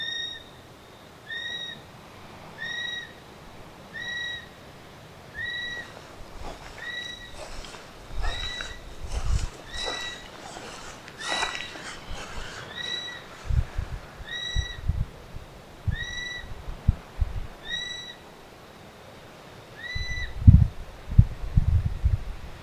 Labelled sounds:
North Island Brown Kiwi (Apteryx mantelli)
- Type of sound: song
- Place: Te Tii, Far North District, Northland, New Zealand
- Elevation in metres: 60
- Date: 2019-11-11 21:38